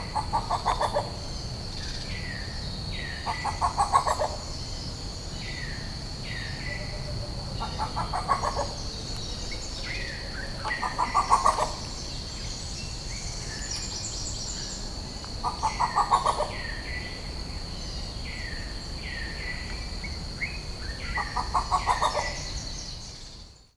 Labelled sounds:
Eastern Plantain-eater (Crinifer zonurus)
- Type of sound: call